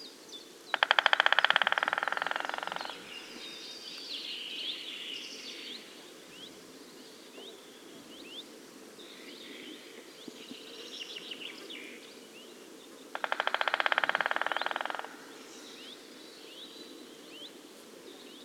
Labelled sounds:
White-backed Woodpecker (Dendrocopos leucotos)
- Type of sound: drumming